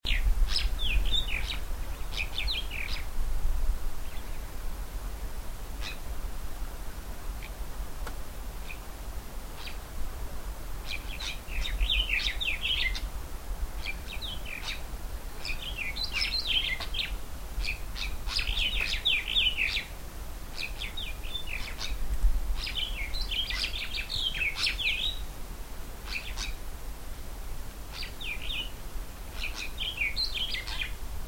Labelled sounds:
Mountain Wheatear (Myrmecocichla monticola)
- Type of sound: call
- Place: Graaff-Reinet, Western District, Eastern Cape, South Africa
- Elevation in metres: 1100
- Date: 2016-07-24 15:30